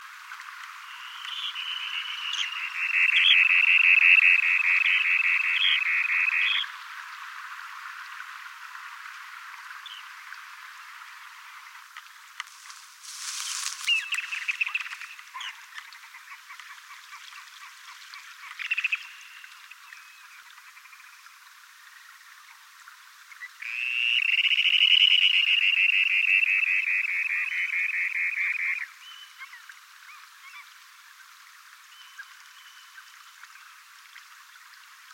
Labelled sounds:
Dunlin (Calidris alpina)
- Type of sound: flight call, song
- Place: Tromsø, Troms, Norway
- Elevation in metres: 0
- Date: 2017-05-17 06:00